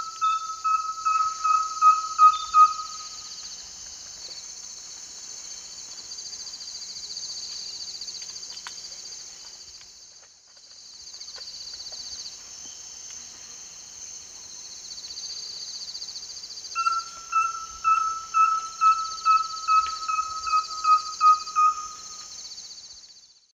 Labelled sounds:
Rusty-belted Tapaculo (Liosceles thoracicus)
- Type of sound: song